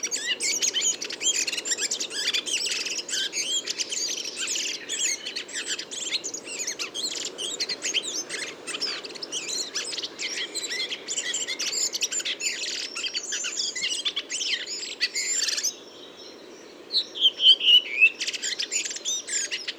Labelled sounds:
Redwing (Turdus iliacus)
- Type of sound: song